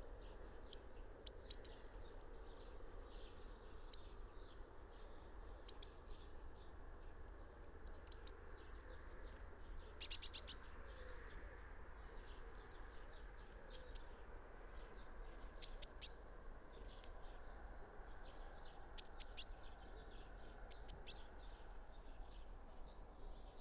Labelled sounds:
Eurasian Blue Tit (Cyanistes caeruleus)
- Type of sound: call